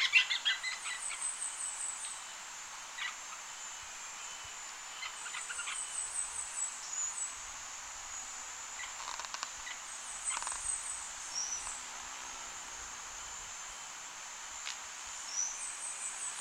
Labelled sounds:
Panamanian Flycatcher (Myiarchus panamensis)
- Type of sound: call